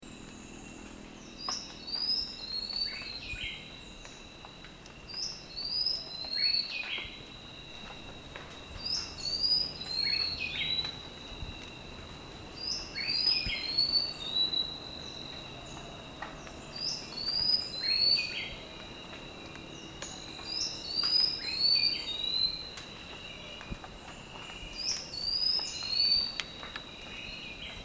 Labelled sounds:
Dusky Leaftosser (Sclerurus obscurior)
- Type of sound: song
- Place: El 18, Valle del Caucae, Colombia
- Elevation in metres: 2000
- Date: 2017-08-29 07:00